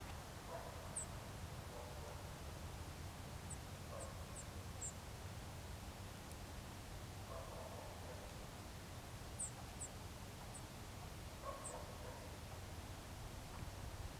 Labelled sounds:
Savannah Sparrow (Passerculus sandwichensis)
- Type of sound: call
- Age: adult
- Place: Woodmont Orchard, Hollis, United States
- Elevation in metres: 120
- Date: 2024-01-03 15:00
- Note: Nine individuals in brush in a drainage ditch on a farm. All together, multiple individuals recorded here vocalizing at once